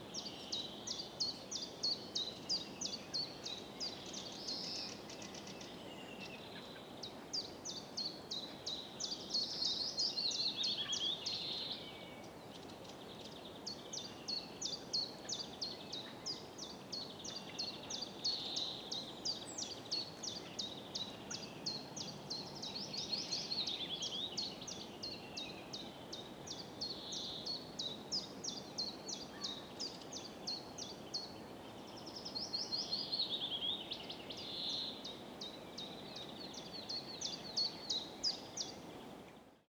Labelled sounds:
Common Chiffchaff (Phylloscopus collybita)
- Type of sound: song